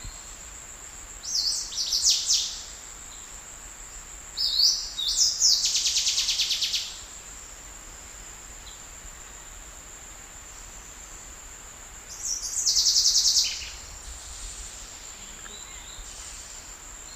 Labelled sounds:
Sao Tome Weaver (Ploceus sanctithomae)
- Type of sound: song
- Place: Monte Carmo, Sao Tome
- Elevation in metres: 130
- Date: 2016-08-11 11:56